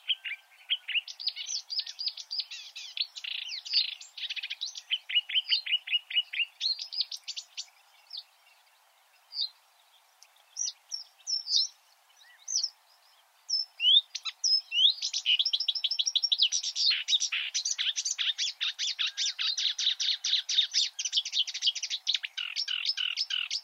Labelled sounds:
Marsh Warbler (Acrocephalus palustris)
- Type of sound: song